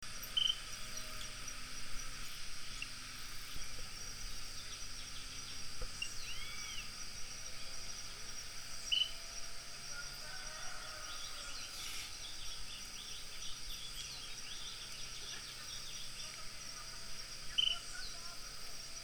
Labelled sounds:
Hangnest Tody-Tyrant (Hemitriccus nidipendulus)
- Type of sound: call
- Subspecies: paulistus
- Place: Botucatu, São Paulo, Brazil
- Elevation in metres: 850
- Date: 2016-12-18 06:00
- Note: FCF01856 - Fonoteca Casa da Floresta